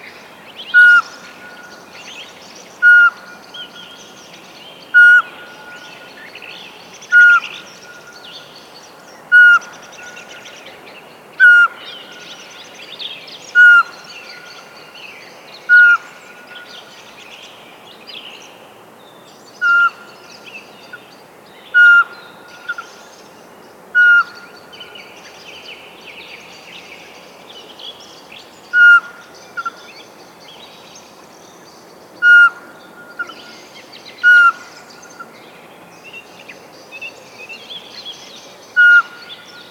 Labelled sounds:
Eurasian Pygmy Owl (Glaucidium passerinum)
- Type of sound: song